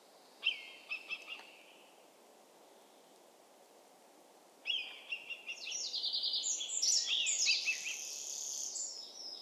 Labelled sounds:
Black Kite (Milvus migrans)
- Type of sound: call
- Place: Vsevolodo-Blagodatskoye, Gorod Severoural'sk, Sverdlovskaya oblast', Russian Federation
- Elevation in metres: 180
- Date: 2018-06-08 07:00